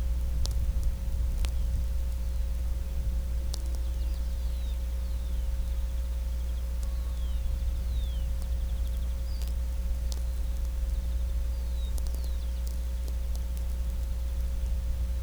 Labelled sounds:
Curve-billed Tinamou (Nothoprocta curvirostris)
- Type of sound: song